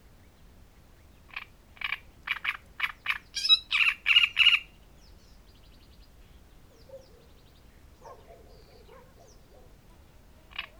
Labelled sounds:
Great Reed Warbler (Acrocephalus arundinaceus)
- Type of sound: song